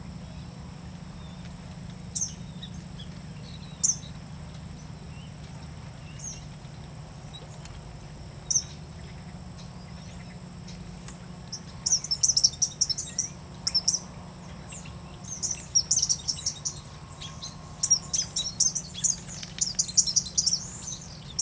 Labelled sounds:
Eastern Kingbird (Tyrannus tyrannus)
- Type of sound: begging call, call
- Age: juvenile
- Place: CR 63rd at St. Vrain River, Boulder Cty, Colorado, United States
- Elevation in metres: 1600
- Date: 2020-08-24 10:18
- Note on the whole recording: 2 juveniles begging an adult for food while sitting on a fence line near a stream and grassy field